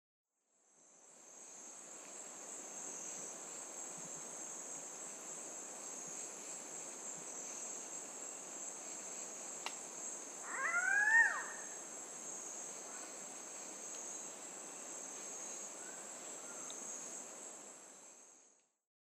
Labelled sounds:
Guianan Cock-of-the-rock (Rupicola rupicola)
- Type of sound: song
- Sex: male
- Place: Presidente Figueiredo, Amazonas, Brazil
- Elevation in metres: 150
- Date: 2014-07-19 15:00